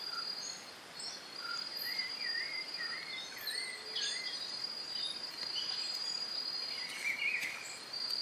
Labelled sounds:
Rufous-browed Peppershrike (Cyclarhis gujanensis)
- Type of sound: call, song
- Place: Parque Estadual Altamiro de Moura Pacheco, Goianápolis, Goiás, Brazil
- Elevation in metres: 800
- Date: 2022-08-06 9:55